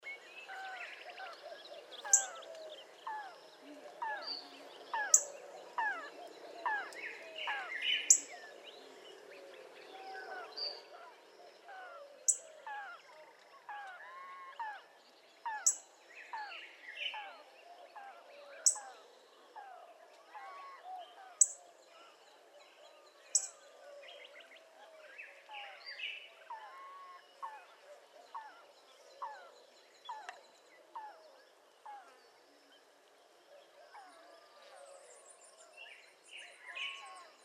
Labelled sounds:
Yellow-billed Cuckoo (Coccyzus americanus)
- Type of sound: call, song
- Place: Parque La Colorada, Álamos, Sonora, Mexico
- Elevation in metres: 400
- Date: 2018-07-19 19:05
- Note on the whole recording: C. c. occidentalis of some authors; population listed as Threatened in U.S.; not seen; interval shortened at 1:08, then a call, not necessarily the same bird; and altered at 1:18, three faint calls, the first not necessarily complete